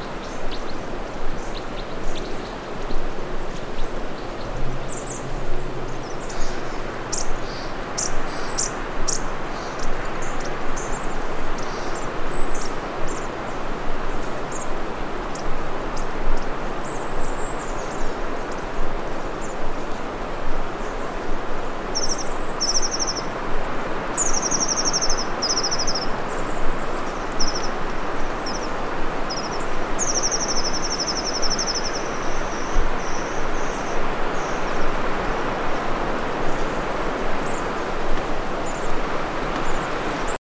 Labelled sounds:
American Bushtit (Psaltriparus minimus)